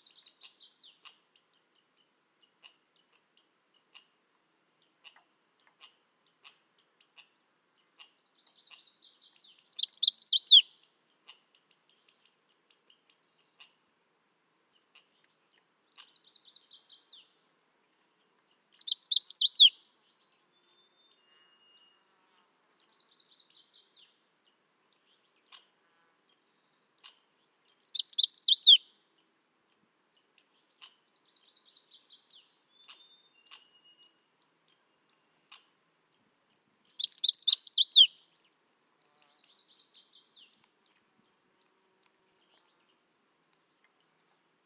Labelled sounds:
Magnolia Warbler (Setophaga magnolia)
- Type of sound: song